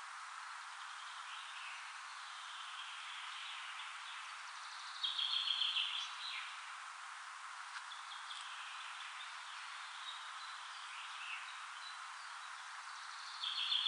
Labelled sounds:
Common Chaffinch (Fringilla coelebs)
- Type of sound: song